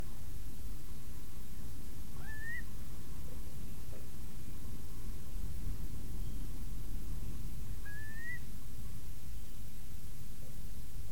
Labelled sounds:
Eurasian Curlew (Numenius arquata)
- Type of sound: flight call, nocturnal flight call
- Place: Great Britain (near Hunmanby), North Yorkshire, England, United Kingdom
- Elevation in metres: 60
- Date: 2020-04-03 23:24